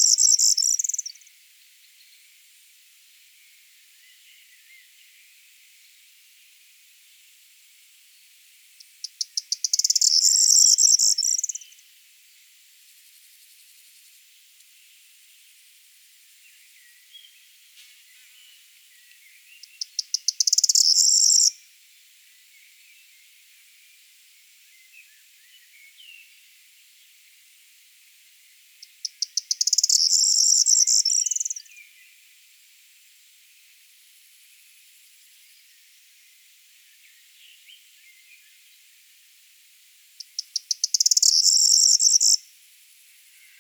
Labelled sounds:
Corn Bunting (Emberiza calandra)
- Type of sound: song